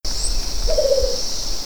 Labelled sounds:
Rufous-capped Motmot (Baryphthengus ruficapillus)
- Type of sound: song
- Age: adult
- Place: Itatiaia National Park, Rio de Janeiro, Brazil
- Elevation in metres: 1700
- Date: 2021-09-25 9:01